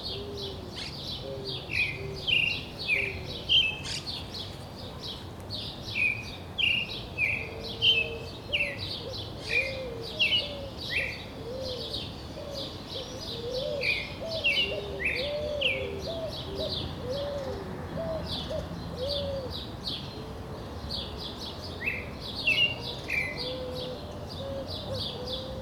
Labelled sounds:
Creamy-bellied Thrush (Turdus amaurochalinus)
- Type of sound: song